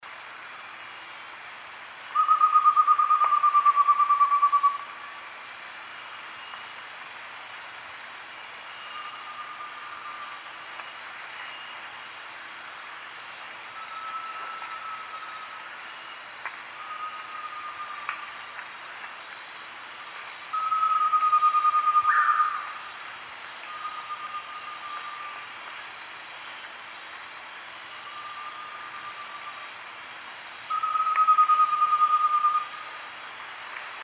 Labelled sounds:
Amazonian Pygmy Owl (Glaucidium hardyi)
- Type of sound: song
- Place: Parque Estadual Chandless, Santa Rosa do Purus, Acre, Brazil
- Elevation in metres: 265
- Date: 2008-08-04 18:56
- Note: DCB 625-19, three individuals singing